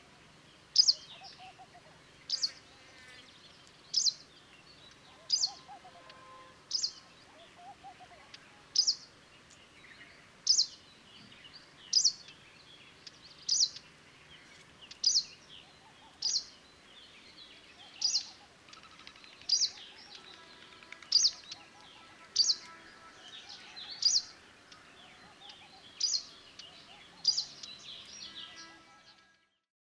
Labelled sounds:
Greenish Warbler (Phylloscopus trochiloides)
- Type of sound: call